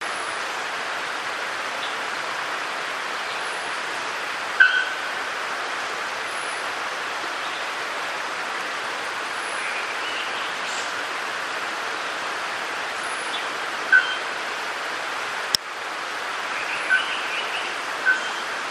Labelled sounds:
Bare-throated Bellbird (Procnias nudicollis)
- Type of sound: call, song
- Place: Orleans, Santa Catarina, Brazil
- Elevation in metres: 300
- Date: 2013-01-16 09:00